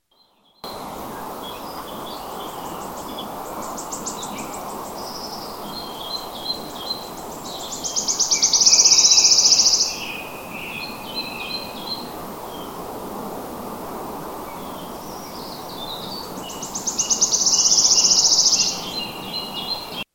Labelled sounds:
Wood Warbler (Phylloscopus sibilatrix)
- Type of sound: song
- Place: Skövde, Skövde Municipality, Västra Götalands län, Sweden
- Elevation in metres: 260
- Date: 2023-05-13 06:30